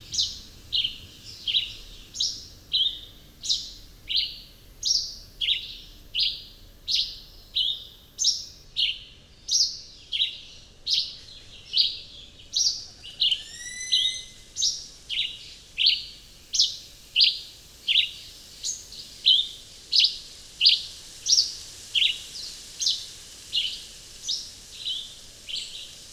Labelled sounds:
Yellow-green Vireo (Vireo flavoviridis)
- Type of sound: song
- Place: Bahia Principe Tulum, Quintana Roo, Mexico
- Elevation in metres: 10
- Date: 2018-06-25 08:30